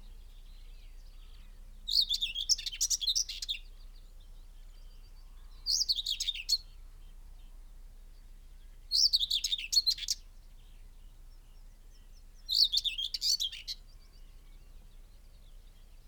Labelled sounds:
Common Whitethroat (Curruca communis)
- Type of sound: song